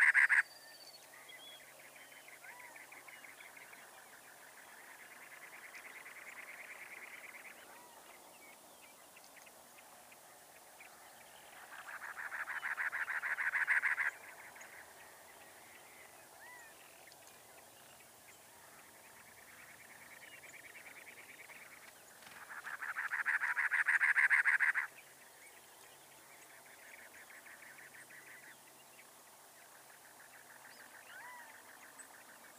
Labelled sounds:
Cactus Wren (Campylorhynchus brunneicapillus)
- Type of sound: song